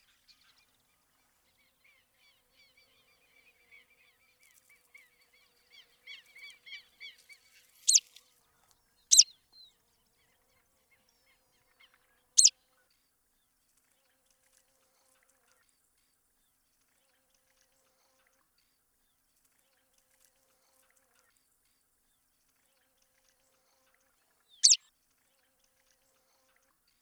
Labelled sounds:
Yellowish Pipit (Anthus lutescens)